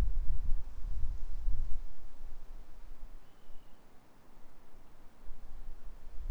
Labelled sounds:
Water Rail (Rallus aquaticus)
- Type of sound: nocturnal flight call
- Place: Great Britain (near Wallington), Greater London, England, United Kingdom
- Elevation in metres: 80
- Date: 2020-03-27 23:30
- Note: Unmodified. Recorded at night using Tascam DR-05x recorder and a Depusheng Shotgun Microphone